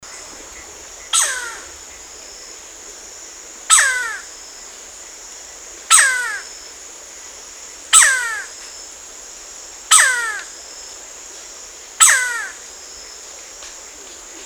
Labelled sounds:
Red-necked Woodpecker (Campephilus rubricollis)
- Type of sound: call
- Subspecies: rubricollis
- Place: Fredberg logging road, Sipaliwini, Suriname
- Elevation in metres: 90
- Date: 2019-07-28 11:00